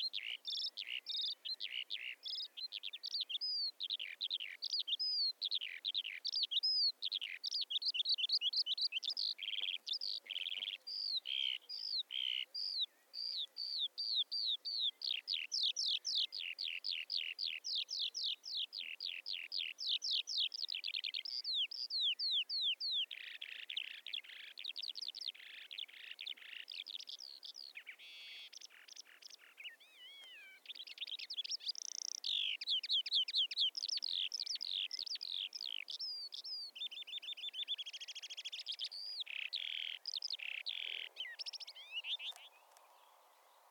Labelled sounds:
Eurasian Skylark (Alauda arvensis)
- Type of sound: song